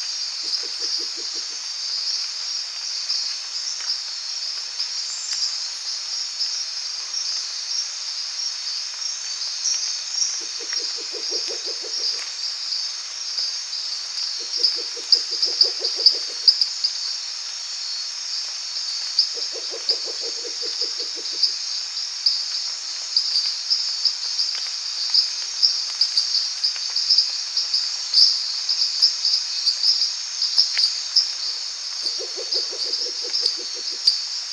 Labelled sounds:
Spectacled Owl (Pulsatrix perspicillata)
- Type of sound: song